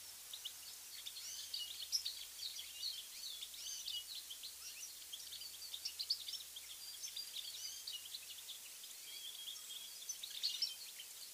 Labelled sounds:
European Goldfinch (Carduelis carduelis)